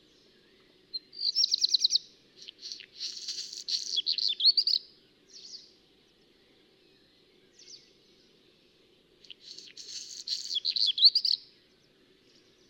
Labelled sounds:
Black Redstart (Phoenicurus ochruros)
- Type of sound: song